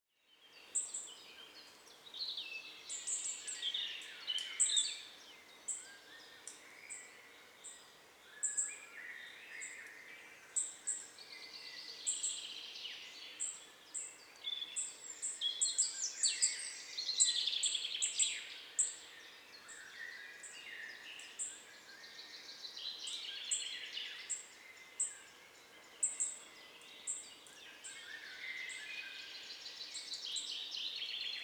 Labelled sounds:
Hawfinch (Coccothraustes coccothraustes)
- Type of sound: call
- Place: Velyki Berehy, Berehivs'kyi district, Zakarpattia Oblast, Ukraine
- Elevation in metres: 130
- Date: 2023-04-28 18:15